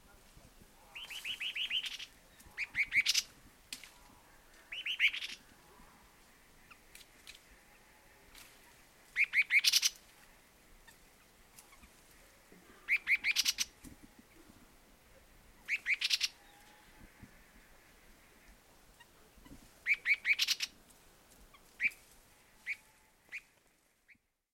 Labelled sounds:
Streak-breasted Scimitar Babbler (Pomatorhinus ruficollis)
- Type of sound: call
- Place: Shangrao Shi, Jiangxi Sheng, China
- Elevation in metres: 140
- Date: 2017-12-21 16:00
- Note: Same birds as XC401667